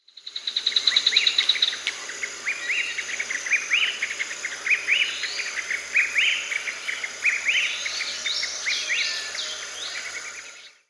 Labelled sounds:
White-gaped Honeyeater (Stomiopera unicolor)
- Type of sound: song
- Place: Kakadu National Park (near Kakadu), Northern Territory, Australia
- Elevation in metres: 10
- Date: 2013-11-06 07:30